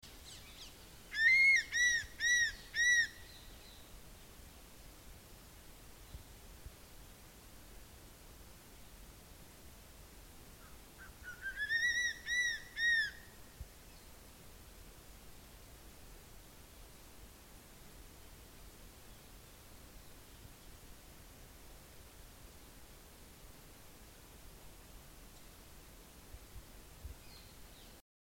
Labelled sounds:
Crested Serpent Eagle (Spilornis cheela)
- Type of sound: call
- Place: Haridwar, Uttarakhand, India
- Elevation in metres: 440
- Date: 2013-02-11 15:00